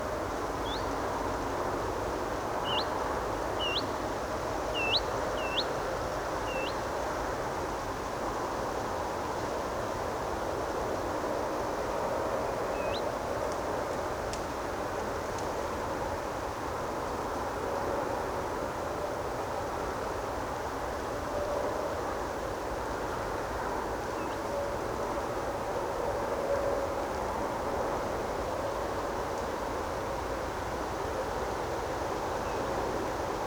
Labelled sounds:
Willow Warbler (Phylloscopus trochilus)
- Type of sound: nocturnal flight call
- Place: Forêt de Sénart (near Draveil), Essonne, Île-de-France, France
- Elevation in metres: 90
- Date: 2021-06-02 01:36
- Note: 9 calls by a bird in flight because calls are quite loud in the beginning and the two last ones are faint (the last, very), the bird is now far away